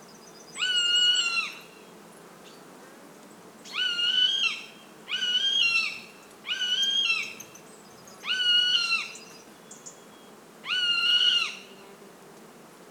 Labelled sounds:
Common Buzzard (Buteo buteo)
- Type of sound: begging call